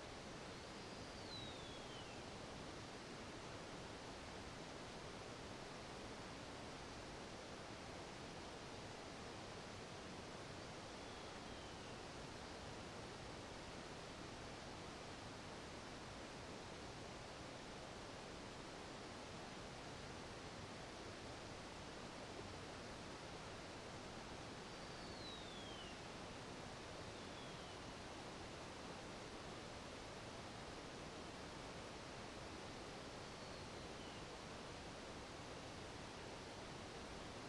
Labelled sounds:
Tawny Fish Owl (Ketupa flavipes)
- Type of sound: call